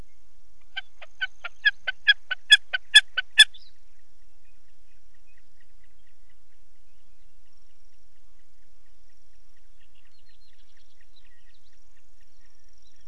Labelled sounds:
Common Snipe (Gallinago gallinago)
- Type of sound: call
- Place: Lawki Swamp, Biebrza NP, Gm. Trzcianne, moniecki, podlaskie, Poland
- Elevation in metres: 100
- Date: 2020-05-20 02:40
- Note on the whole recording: automatic recorder; calls series at: 0:00, 0:23, 1:00, 2:04, 2:53, 3:38, 4:15, 4:50